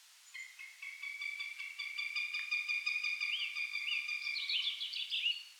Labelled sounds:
Northern Goshawk (Accipiter gentilis)
- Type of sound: call
- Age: adult
- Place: Hagenheimer Wald Süd (near Hofstetten), Landsberg, Oberbayern, Bayern, Germany
- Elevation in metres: 700
- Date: 2021-03-08 16:32
- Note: cut of a longer recording